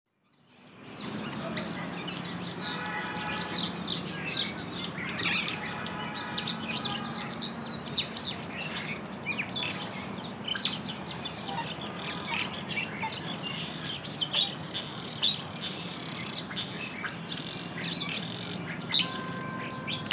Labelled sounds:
Common Starling (Sturnus vulgaris)
- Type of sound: song
- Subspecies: humii
- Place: Srinagar Botanical Garden, India
- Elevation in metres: 1600
- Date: 2021-03-17 16:25